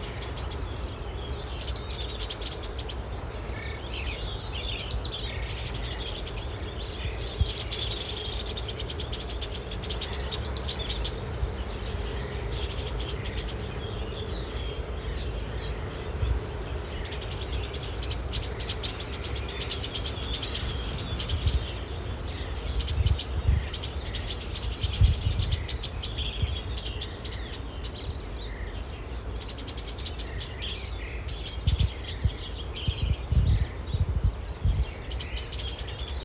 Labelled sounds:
Brown-headed Thrush (Turdus chrysolaus)